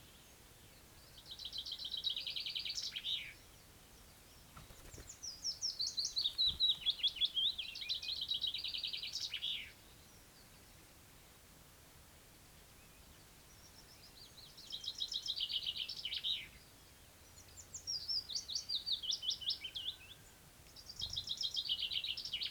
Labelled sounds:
Willow Warbler (Phylloscopus trochilus)
- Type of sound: song